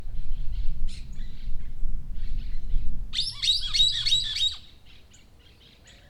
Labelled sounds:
Scimitar-billed Woodcreeper (Drymornis bridgesii)
- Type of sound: song
- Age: adult
- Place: Federal, Entre Ríos, Argentina
- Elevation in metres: 60
- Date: 2020-05-28 18:00